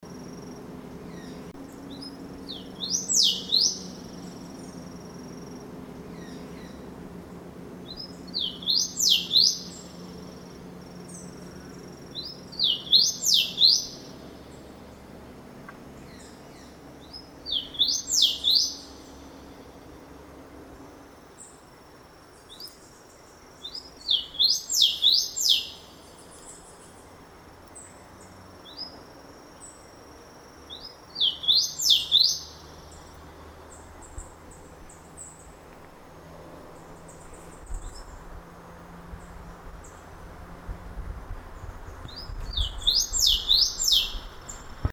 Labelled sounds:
Black-faced Grosbeak (Caryothraustes poliogaster)
- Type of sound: song
- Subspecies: scapularis
- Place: Braulio Carrillo NP, Quebrada Gonzalez HQ, Las Palmas trail, Heredia, Costa Rica
- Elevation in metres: 500
- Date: 2015-03-20 10:00